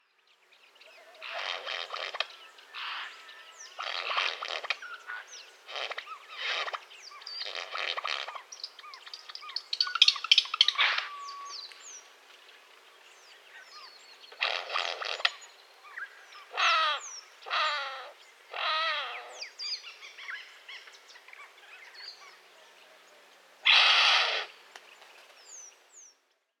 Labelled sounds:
Spotted Bowerbird (Chlamydera maculata)
- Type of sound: call, song
- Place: Bowra Station, near Cunnamulla, Queensland, Australia
- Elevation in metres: 200
- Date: 2015-10-15 09:30
- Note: Various calls from near bower